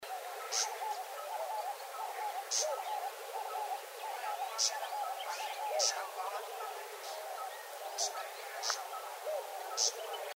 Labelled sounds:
Tawny-flanked Prinia (Prinia subflava)
- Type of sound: call
- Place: Bafatá, Guinea-Bissau
- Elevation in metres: 10
- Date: 2019-03-18 09:30